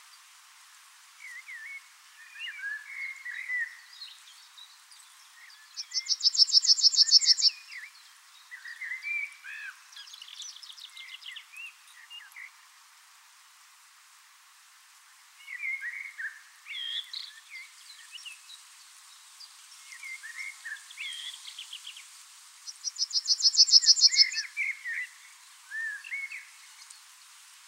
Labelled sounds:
Yellowhammer (Emberiza citrinella)
- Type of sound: song